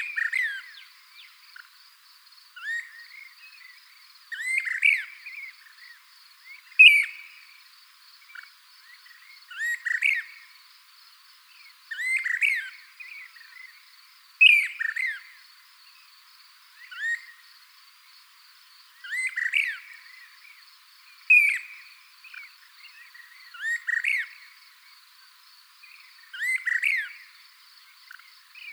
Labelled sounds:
Brown-crested Flycatcher (Myiarchus tyrannulus)
- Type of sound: dawn song